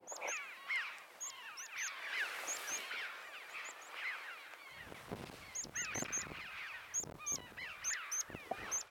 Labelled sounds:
Red-billed Chough (Pyrrhocorax pyrrhocorax)
- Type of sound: call, flight call
- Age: adult, juvenile
- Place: Horn Head, Ireland
- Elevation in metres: 100
- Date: 2020-07-23 16:00
- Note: Flock calls of c20 birds flying, but in rather distant and windy conditions. High pass filter at 12db / 500Hz applied. Same flock as featured in XC582315